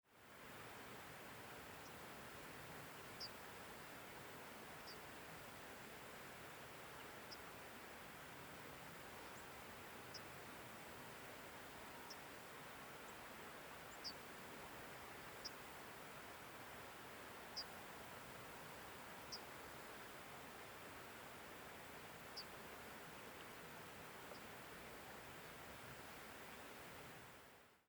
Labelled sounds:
Yellowhammer (Emberiza citrinella)
- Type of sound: flight call
- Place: Harden Quarries, Penistone, South Yorkshire, England, United Kingdom
- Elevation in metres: 400
- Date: 2021-10-20 08:54
- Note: Flight calls of a migrant